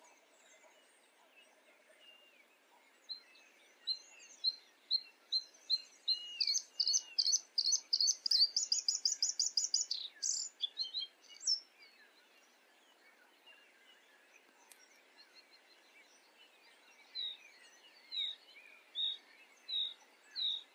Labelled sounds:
Bluethroat (Luscinia svecica)
- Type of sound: song
- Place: Oder-Spree (near Storkow (Mark)), Brandenburg, Germany
- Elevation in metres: 40
- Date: 2020-04-08 05:17